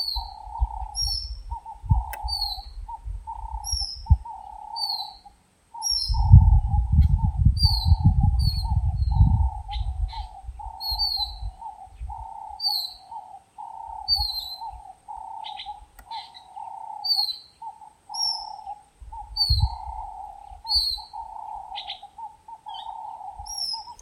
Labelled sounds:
Arnot's Chat (Myrmecocichla arnotti)
- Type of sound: call